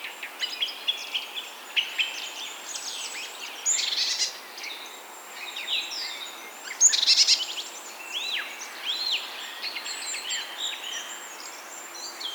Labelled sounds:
Eurasian Blue Tit (Cyanistes caeruleus)
- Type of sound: call
- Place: Gemeinde Schlins (near Schlins), Feldkirch, Vorarlberg, Austria
- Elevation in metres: 600
- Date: 2021-03-06 10:10